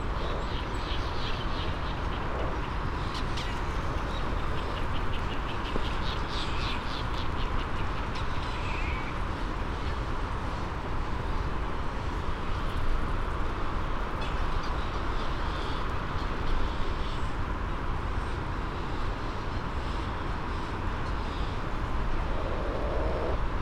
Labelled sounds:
Bonin Petrel (Pterodroma hypoleuca)